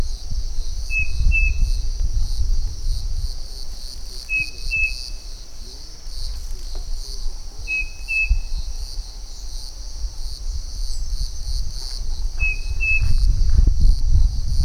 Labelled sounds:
Striped Cuckoo (Tapera naevia)
- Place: Isla Yacyreta, Dep Misiones, Paraguay
- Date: 2009-10-27 20:00